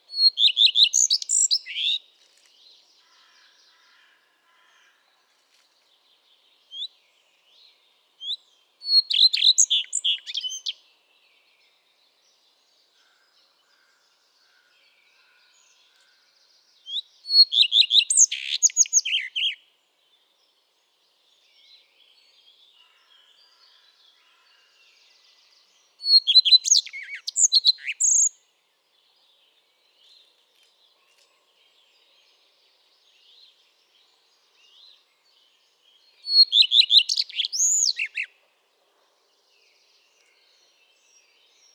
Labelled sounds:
Common Redstart (Phoenicurus phoenicurus)
- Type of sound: song